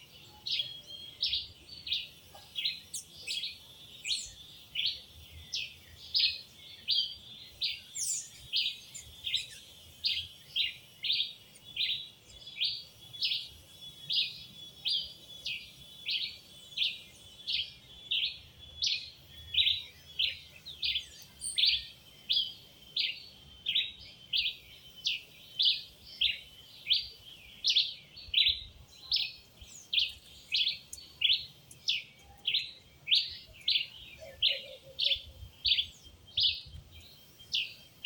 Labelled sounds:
Yellow-green Vireo (Vireo flavoviridis)
- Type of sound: song